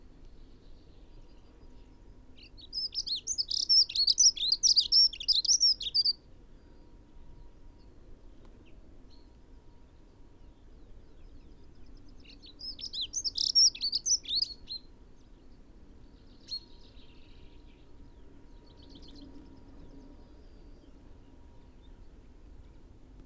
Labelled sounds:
Dunnock (Prunella modularis)
- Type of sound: song
- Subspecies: occidentalis
- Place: Ryedale District (near Helperthorpe), North Yorkshire, England, United Kingdom
- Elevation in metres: 90
- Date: 2022-03-09 07:13